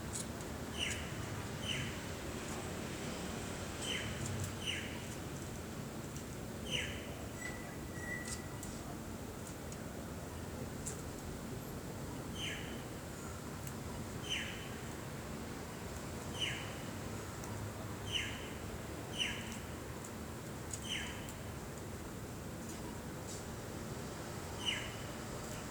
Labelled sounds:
Common Myna (Acridotheres tristis)
- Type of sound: song